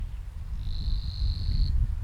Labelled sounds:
Savi's Warbler (Locustella luscinioides)
- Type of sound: song
- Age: adult
- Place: Gmina Osieczna (near Osieczna), leszczyński, Wielkopolskie, Poland
- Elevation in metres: 90
- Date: 2020-07-05 17:10
- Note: Very small lake in farmland. Recorder Zoom H1N. No edit